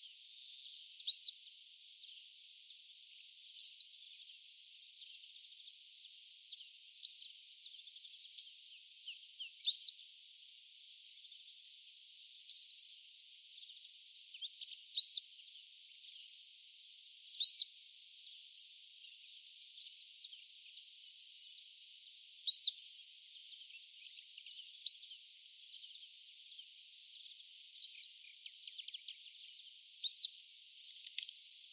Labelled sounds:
Western Yellow Wagtail (Motacilla flava)
- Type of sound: call